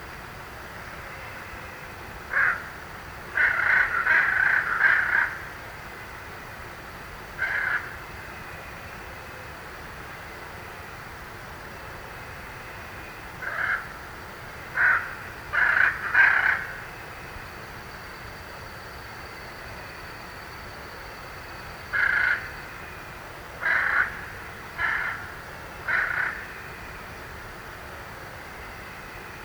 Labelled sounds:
Hyacinth Macaw (Anodorhynchus hyacinthinus)
- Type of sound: call